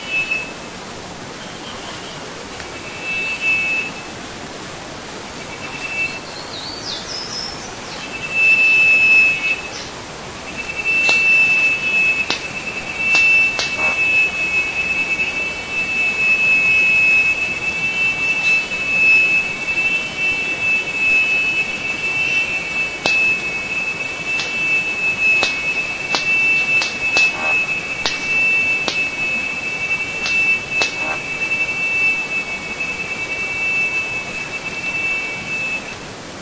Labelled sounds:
White-bearded Manakin (Manacus manacus)
- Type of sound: chasquidos de alas